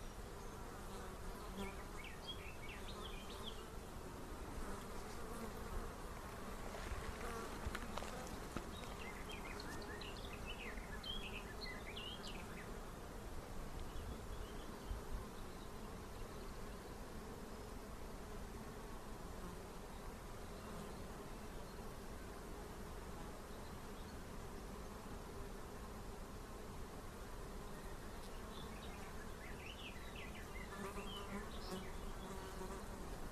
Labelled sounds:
Garden Warbler (Sylvia borin)
- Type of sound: song